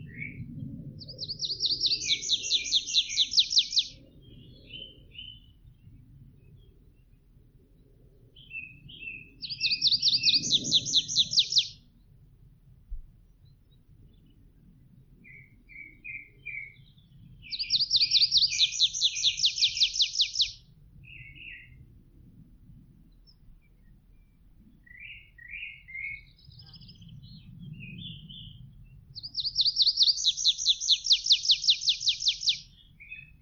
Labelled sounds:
Tree Pipit (Anthus trivialis)
- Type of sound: song